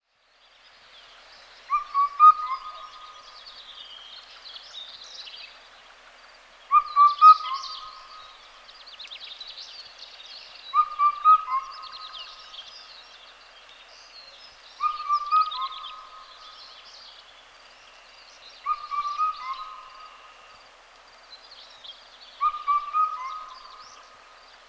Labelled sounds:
Indian Cuckoo (Cuculus micropterus)
- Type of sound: song
- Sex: male
- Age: adult
- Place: Jungle Lore Birding Lodge, Pangot, Uttarakhand, India
- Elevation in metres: 2000
- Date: 2001-04-21 07:30